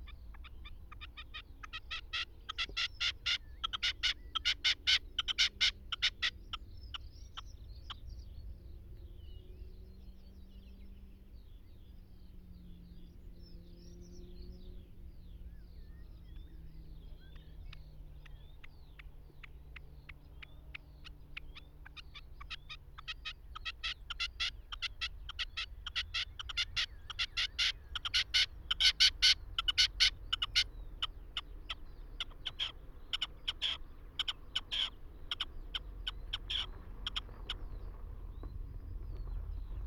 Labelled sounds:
Red-legged Partridge (Alectoris rufa)
- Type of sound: call